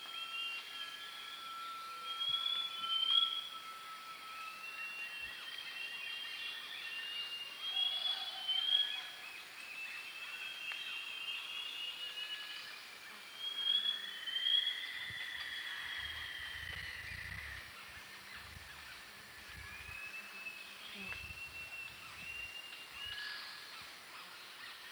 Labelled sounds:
Blue-necked Jacamar (Galbula cyanicollis)
- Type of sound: call, song
- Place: Rio Teles Pires, Parque Nacional do Juruena, Apiacás, Mato Grosso, Brazil
- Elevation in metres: 125
- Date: 2008-03-07 8:11
- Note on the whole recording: DCB 614-7i